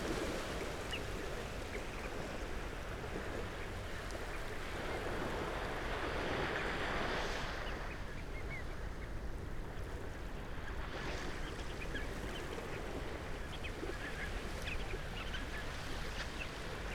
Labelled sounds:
Ruddy Turnstone (Arenaria interpres)
- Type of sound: call